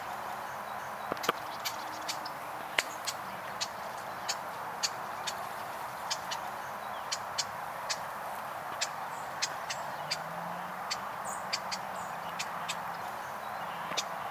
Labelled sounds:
Marsh Wren (Cistothorus palustris)
- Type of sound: call
- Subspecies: browningi
- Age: adult
- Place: Swan Lake, Victoria, B.C., Canada
- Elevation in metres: 10
- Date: 2021-10-01 07:30
- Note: Calls from single individual perched in marshy reeds on southern edge of Swan Lake